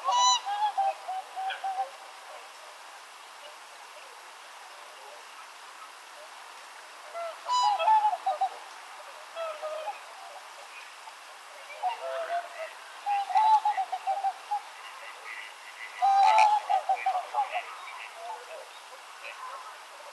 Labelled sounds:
Whooper Swan (Cygnus cygnus)